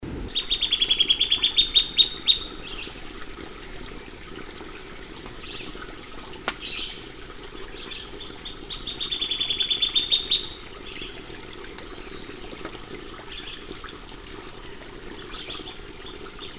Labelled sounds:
Lesser Woodcreeper (Xiphorhynchus fuscus)
- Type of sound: song
- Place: Arujá, São Paulo, Brazil
- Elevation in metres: 850
- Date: 2001-10-12 09:27